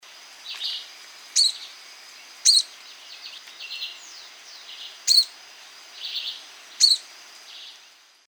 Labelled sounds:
Restinga Tyrannulet (Phylloscartes kronei)
- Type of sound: call
- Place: Planície Alta, SC, Brazil
- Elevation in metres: 1350
- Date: 2002-11-30 06:57
- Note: Degraded secondary growth near humid submontane forest. An atypical habit for this species which is usually found in coastal forest on white sand